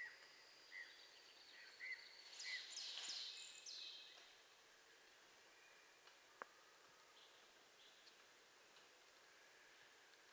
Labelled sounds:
Spotted Wren (Campylorhynchus gularis)